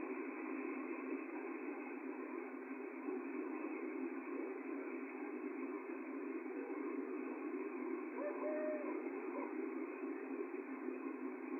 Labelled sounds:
Eurasian Collared Dove (Streptopelia decaocto)
- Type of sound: song